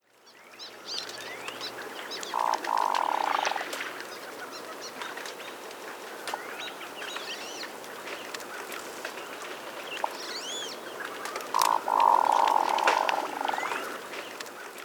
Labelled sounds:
Hooded Merganser (Lophodytes cucullatus)
- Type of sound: call, display calls
- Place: Milwaukee River Floodplain Forest State Natural Area, Washington County, Wisconsin, United States
- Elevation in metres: 281
- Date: 2011-03-26 10:30